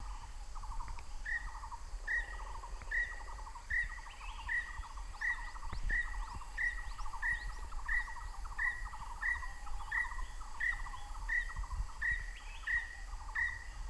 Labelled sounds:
Blue-eared Barbet (Psilopogon duvaucelii)
- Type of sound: call
- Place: Garbhanga Forest (near Guwahati), Kamrup Metropolitan, Assam, India
- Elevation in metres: 90
- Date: 2019-04-21 05:00